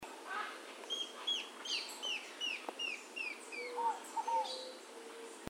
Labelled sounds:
Pale-tipped Inezia (Inezia caudata)
- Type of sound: song
- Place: Hato Pinero, Cojedes, Venezuela
- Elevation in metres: 70
- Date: 2008-01-27 12:40